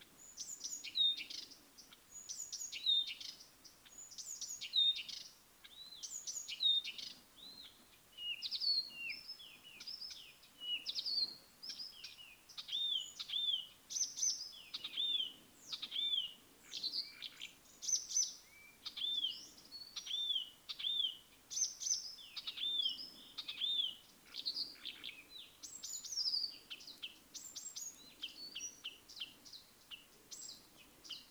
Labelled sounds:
Blyth's Reed Warbler (Acrocephalus dumetorum)
- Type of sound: song